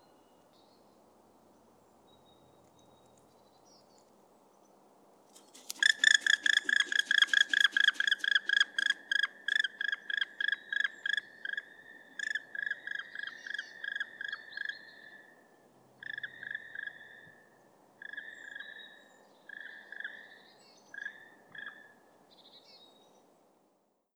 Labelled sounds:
Black Woodpecker (Dryocopus martius)